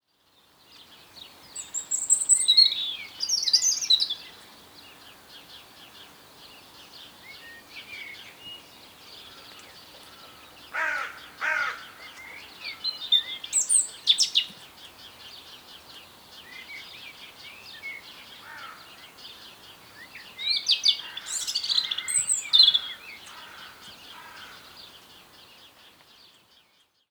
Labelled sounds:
European Robin (Erithacus rubecula)
- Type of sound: song
- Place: Gemeinde Mäder (near Mäder), Feldkirch District, Vorarlberg, Austria
- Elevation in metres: 420
- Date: 2022-05-01 08:30
- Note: ZOOM H4n Pro unmodified, normalized -3dB